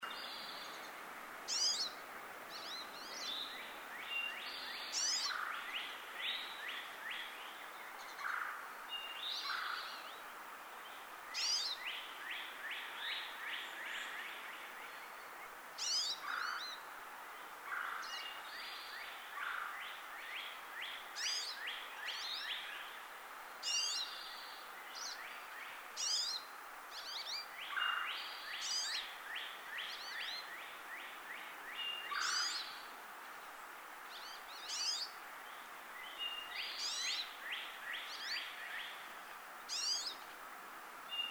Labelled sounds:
Pine Siskin (Spinus pinus)
- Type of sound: call
- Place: Lower Moreland (near Huntingdon Valley), Montgomery, Pennsylvania, United States
- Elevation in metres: 40
- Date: 2015-04-25 08:30
- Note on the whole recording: 6 birds